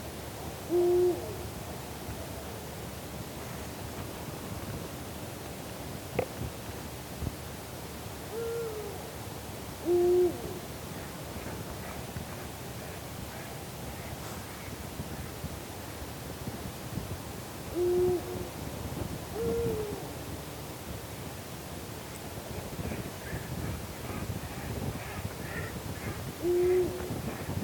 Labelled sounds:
Eurasian Eagle-Owl (Bubo bubo)
- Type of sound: song
- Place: Kalmthout, Antwerpen, Vlaanderen, Belgium
- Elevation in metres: 20
- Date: 2021-01-22 00:00